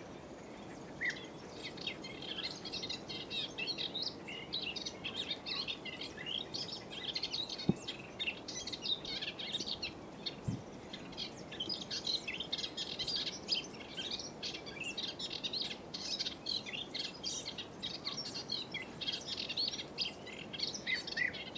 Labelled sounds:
Melodious Warbler (Hippolais polyglotta)
- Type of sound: song